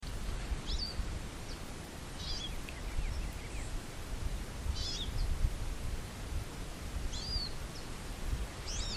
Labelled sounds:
Hooded Siskin (Spinus magellanicus)
- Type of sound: call
- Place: Banhado do Maçarico, Rio Grande, Rio Grande do Sul, Brazil
- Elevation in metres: 11
- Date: 2011-08-14 13:00